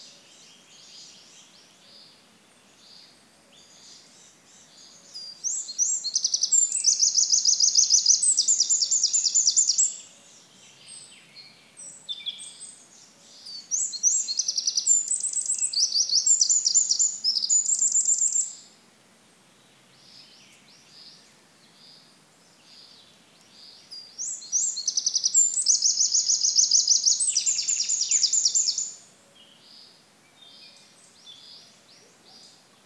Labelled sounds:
Eurasian Wren (Troglodytes troglodytes)
- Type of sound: song